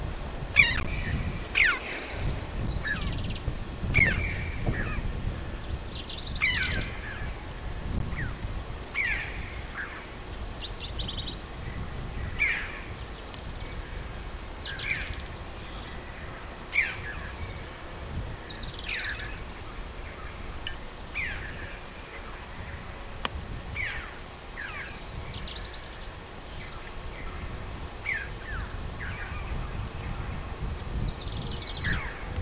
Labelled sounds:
Red-billed Chough (Pyrrhocorax pyrrhocorax)
- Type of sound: call, flight call
- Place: Xining, Qinghai, China
- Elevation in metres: 2600
- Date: 2014-07-01 16:00
- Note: Several birds in flight over a gorge